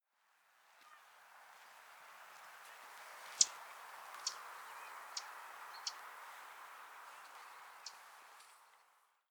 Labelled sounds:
Dusky Warbler (Phylloscopus fuscatus)
- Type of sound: call, flight call
- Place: Alblasserdam, Alblasserdam, Zuid-Holland, Netherlands
- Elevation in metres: 0
- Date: 2022-01-09 16:29